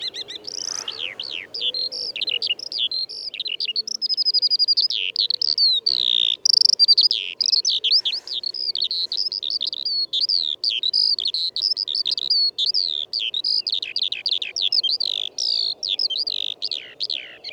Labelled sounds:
Eurasian Skylark (Alauda arvensis)
- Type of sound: song
- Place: Chassey, Côte-d'Or, Bourgogne-Franche-Comté, France
- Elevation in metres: 380
- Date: 2020-04-02 10:20